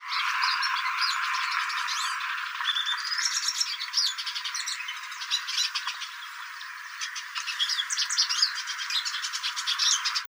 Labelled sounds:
Hooded Siskin (Spinus magellanicus)
- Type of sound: song
- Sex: male
- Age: adult
- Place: Lago Uru Uru, Oruro, Bolivia
- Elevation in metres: 3700
- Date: 2012-02-02 09:00